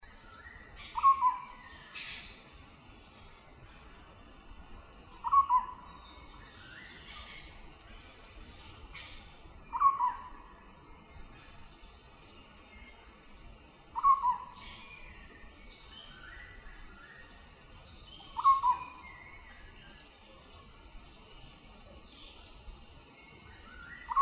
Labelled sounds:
Sunda Scimitar Babbler (Pomatorhinus bornensis)
- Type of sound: song
- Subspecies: occidentalis
- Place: Bukit Fraser, border of Pahang and Selangor, Malaysia
- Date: 2010-06-10 8:45
- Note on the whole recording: Old Road km 2-3. Bird high up in canopy, also seen